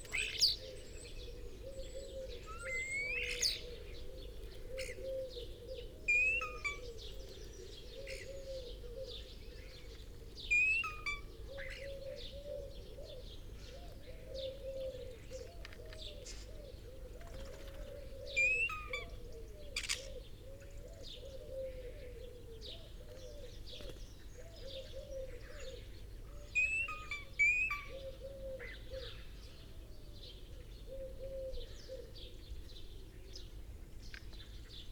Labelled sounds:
Common Starling (Sturnus vulgaris)